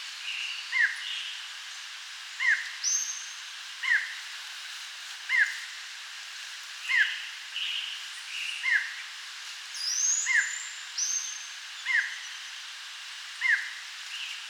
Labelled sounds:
Barred Forest Falcon (Micrastur ruficollis)
- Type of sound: song